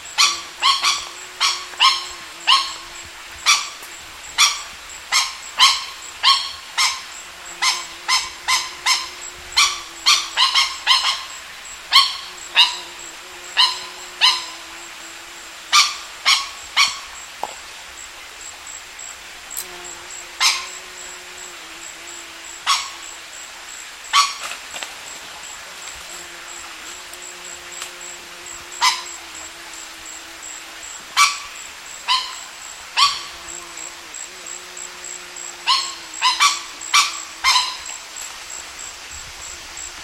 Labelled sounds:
Halmahera Paradise-crow (Lycocorax pyrrhopterus)
- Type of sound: call